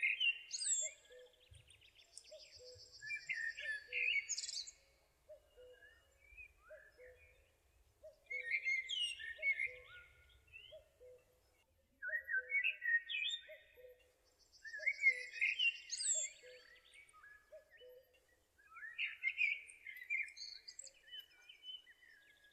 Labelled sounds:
Common Blackbird (Turdus merula)
- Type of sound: dusk song